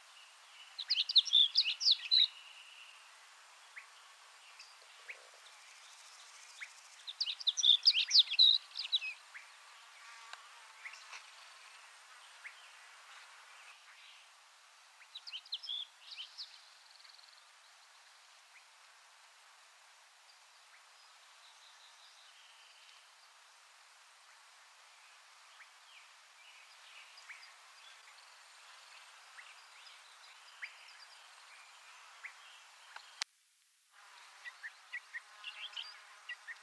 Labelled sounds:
Bell's Sparrow (Artemisiospiza belli)
- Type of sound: song